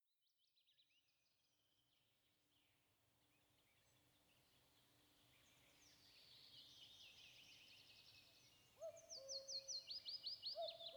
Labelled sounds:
Common Cuckoo (Cuculus canorus)
- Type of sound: song
- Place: Mustjõe, Anija Parish, Harju maakond, Estonia
- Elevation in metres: 80
- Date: 2019-05-13 06:30